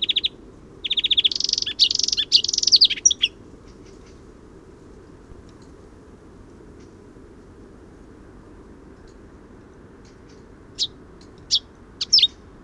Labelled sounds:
Marsh Warbler (Acrocephalus palustris)
- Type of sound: song